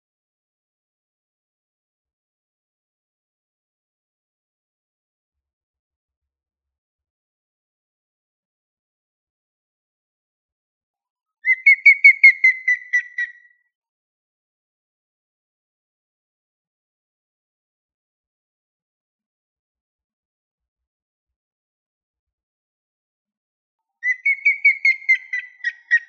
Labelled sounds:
Grey-headed Woodpecker (Picus canus)
- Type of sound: song